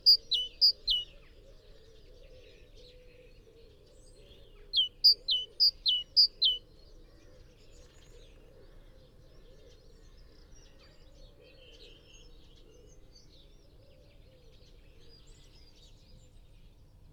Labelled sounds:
Great Tit (Parus major)
- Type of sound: call, song
- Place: Ryedale District (near Helperthorpe), North Yorkshire, England, United Kingdom
- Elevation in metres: 80
- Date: 2018-02-22 06:12